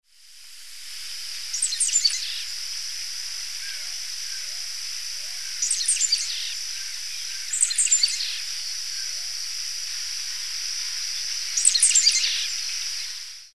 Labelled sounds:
Dull-colored Grassquit (Asemospiza obscura)
- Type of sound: km, Santa Cruz ? song
- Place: Comerapa, a, Bolivia
- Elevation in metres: 30
- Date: 1997-03-25